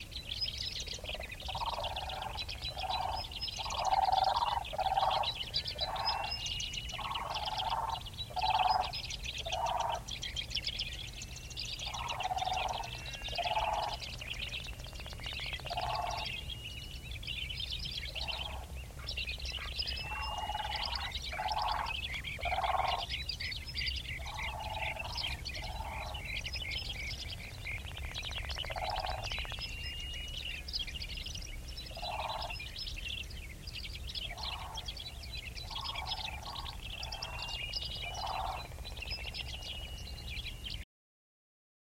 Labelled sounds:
Blue Crane (Grus paradisea)
- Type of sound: call
- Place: Emthanjeni Local Municipality, Bo-Karoo, Northern Cape, South Africa
- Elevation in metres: 1300
- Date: 2020-10-19 06:00
- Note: Lots of sheep in background